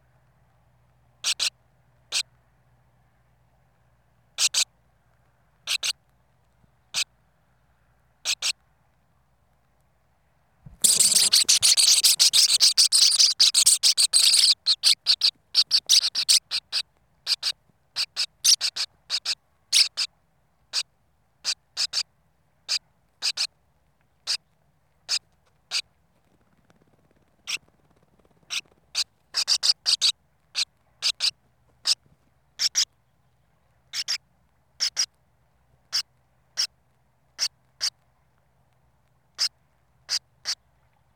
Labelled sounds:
Sand Martin (Riparia riparia)
- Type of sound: begging call